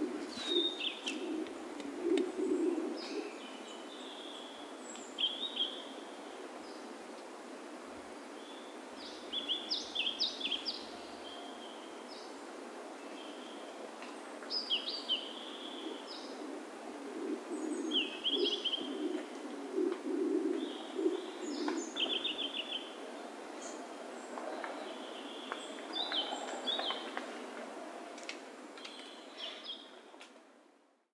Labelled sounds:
Bolle's Pigeon (Columba bollii)
- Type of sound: song